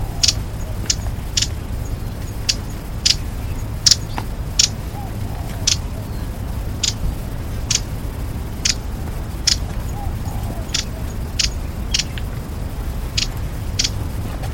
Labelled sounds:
Pale-footed Bush Warbler (Urosphena pallidipes)
- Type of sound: call
- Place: Hong Kong, China
- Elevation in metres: 200
- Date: 2020-10-10 14:30